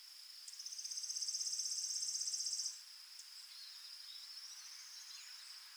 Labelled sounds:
Chipping Sparrow (Spizella passerina)
- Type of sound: song
- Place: Franklin Township, Somerset County, New Jersey, United States
- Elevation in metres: 30
- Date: 2016-06-16 09:00